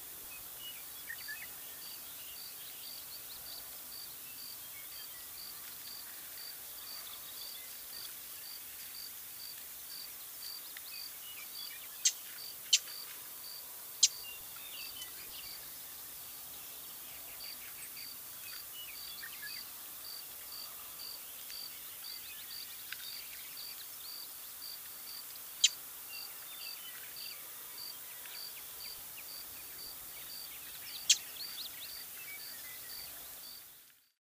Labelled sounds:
Wilson's Warbler (Cardellina pusilla)
- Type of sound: call